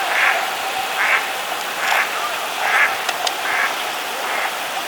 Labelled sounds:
Mallard (Anas platyrhynchos)
- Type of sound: flight call
- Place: Lesopark Shcholokovskiy Khutor (near Nizhnij Novgorod), Nizhny Novgorod Urban Okrug, Nizhegorodskaya oblast', Russian Federation
- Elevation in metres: 140
- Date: 2020-04-07 20:30